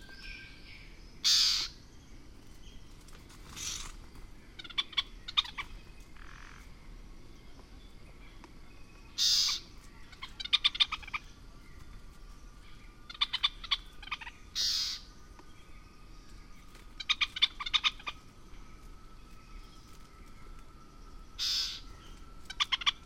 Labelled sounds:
Bahia Spinetail (Synallaxis cinerea)